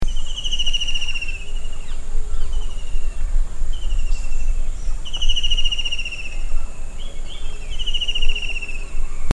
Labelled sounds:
White-throated Kingfisher (Halcyon smyrnensis)
- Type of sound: song
- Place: Tea estate near Kaziranga National Park, India
- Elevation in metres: 100
- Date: 2011-04-11 10:30